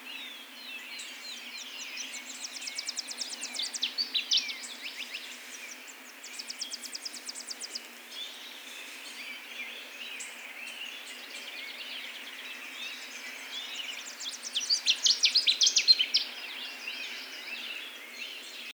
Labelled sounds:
Connecticut Warbler (Oporornis agilis)